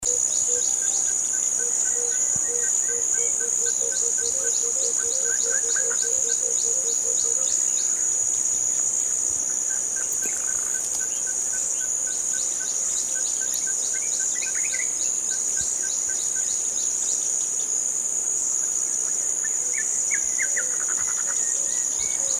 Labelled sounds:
Tambourine Dove (Turtur tympanistria)
- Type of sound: song
- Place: Antwikwaa, Kakum National Park, Ghana
- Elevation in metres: 200
- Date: 2010-03-04
- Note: Missed the first few notes but the long, even finish is captured. Notice the Blue-spotted Wood Dove at second 4 singing it's finish which is slower and more measured